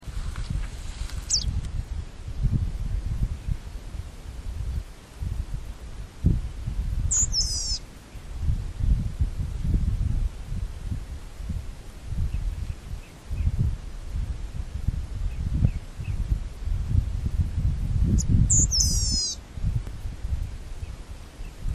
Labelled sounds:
Yellowish Pipit (Anthus lutescens)
- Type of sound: call, song
- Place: PARNA da Lagoa do Peixe, Tavares, Rio Grande do Sul, Brazil
- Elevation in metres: 0
- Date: 2011-09-22 08:00